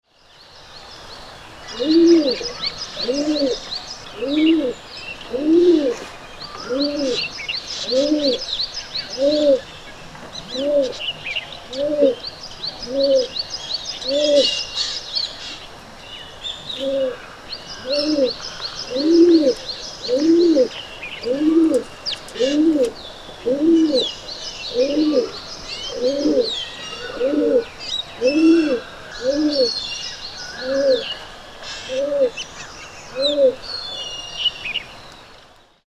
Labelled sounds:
Rock Dove (Columba livia)
- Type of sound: call